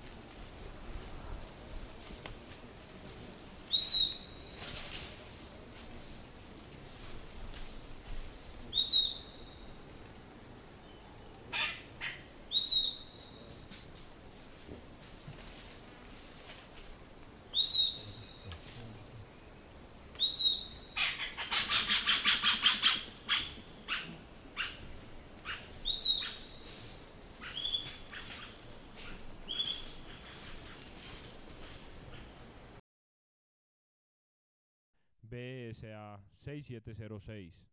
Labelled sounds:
Piratic Flycatcher (Legatus leucophaius)